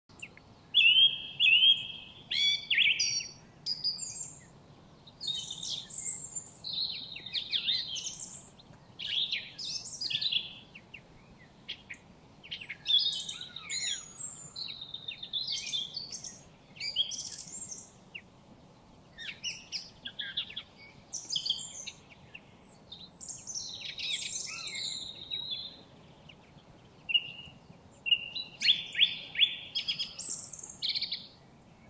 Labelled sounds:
Song Thrush (Turdus philomelos)
- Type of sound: song
- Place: Oder-Spree (near Spreenhagen), Brandenburg, Germany
- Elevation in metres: 40
- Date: 2018-04-08 06:09